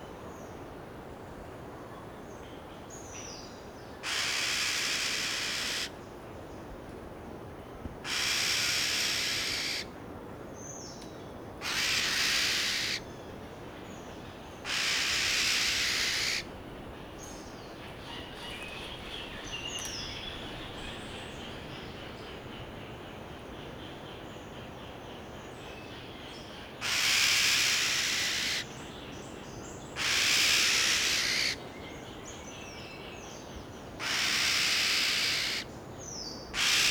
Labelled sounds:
Seychelles Magpie-Robin (Copsychus sechellarum)
- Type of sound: call